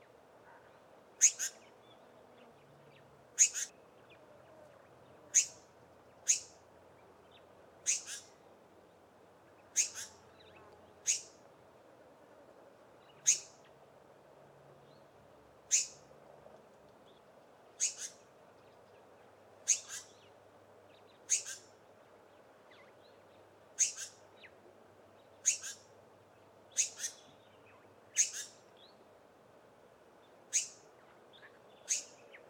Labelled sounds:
Blue-mantled Crested Flycatcher (Trochocercus cyanomelas)
- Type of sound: song